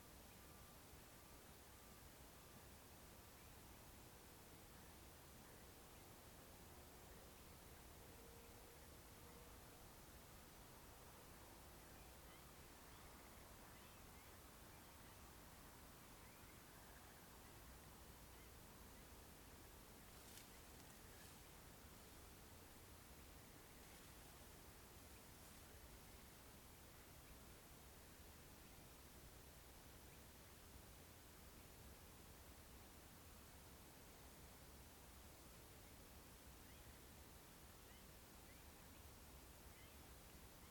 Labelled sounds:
Spotted Crake (Porzana porzana)
- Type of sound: song